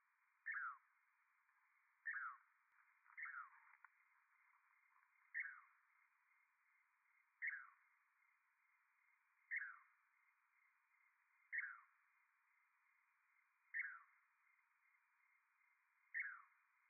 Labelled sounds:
Eared Poorwill (Nyctiphrynus mcleodii)